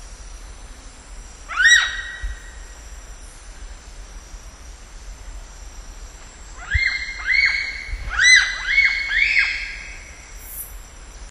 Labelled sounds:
Tickell's Brown Hornbill (Anorrhinus tickelli)
- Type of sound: call